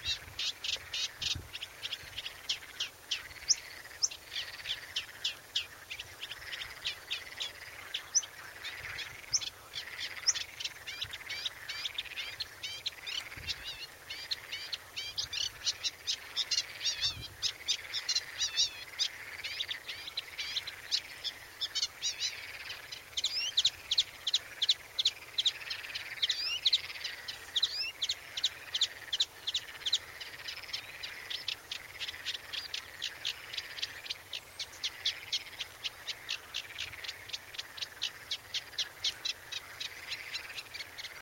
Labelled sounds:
Eurasian Reed Warbler (Acrocephalus scirpaceus)
- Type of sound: song